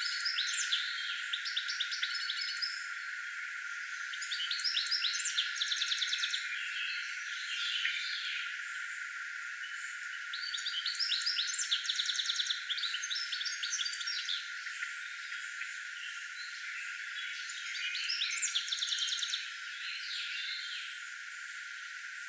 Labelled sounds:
European Goldfinch (Carduelis carduelis)
- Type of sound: song